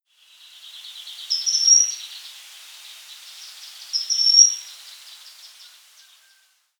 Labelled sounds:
Long-tailed Bush Warbler (Locustella caudata)
- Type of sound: song
- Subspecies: caudata
- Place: High Point of Tinoc - Buguias Road, Benguet, Cordillera Administrative Region, Philippines
- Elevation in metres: 2160
- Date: 2024-03-28 08:06